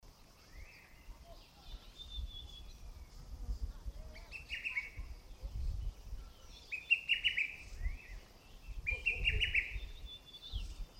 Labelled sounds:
Lesser Cuckoo (Cuculus poliocephalus)
- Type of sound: call, song
- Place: Algarah, Darjeeling, West Bengal, India
- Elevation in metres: 1900
- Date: 2017-05-14 07:51